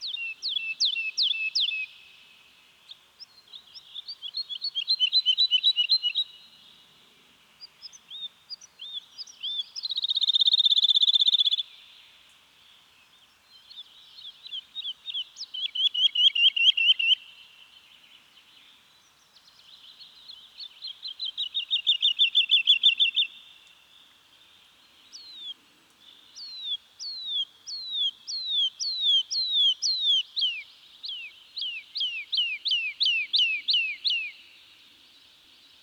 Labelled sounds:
Woodlark (Lullula arborea)
- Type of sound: song